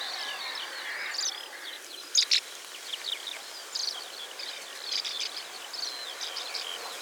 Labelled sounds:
Pale Martin (Riparia diluta)
- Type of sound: flight call
- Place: Kabansk, Kabansky District, Buryatiya Republits, Russian Federation
- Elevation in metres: 460
- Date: 2019-06-21 05:00